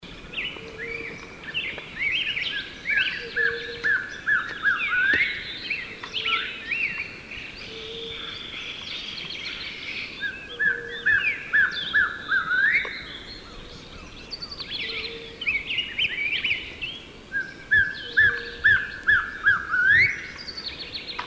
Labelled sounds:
Watkins's Antpitta (Grallaria watkinsi)
- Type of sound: song
- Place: Loja: Tambo Negro 10 km E Macará, Ecuador
- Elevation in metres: 650
- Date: 1991-02-04